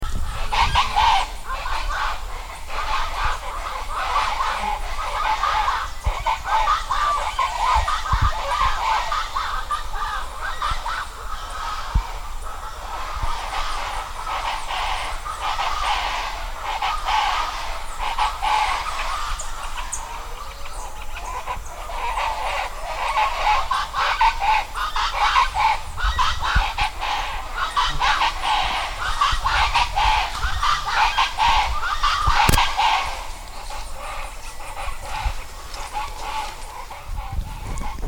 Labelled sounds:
Rufous-headed Chachalaca (Ortalis erythroptera)
- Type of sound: song
- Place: Tachina, Esmeraldas, Ecuador
- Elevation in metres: 100
- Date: 2006-06-04 9:10
- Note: Several birds calling. Four groups within earshot